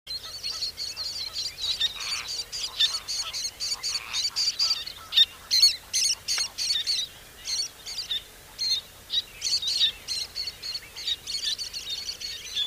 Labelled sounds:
Little Tern (Sternula albifrons)
- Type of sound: begging call, flight call
- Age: juvenile
- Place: salinas de bonanza, sanlúcar de barrameda, cádiz, andalucía, Spain
- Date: 2016-08-07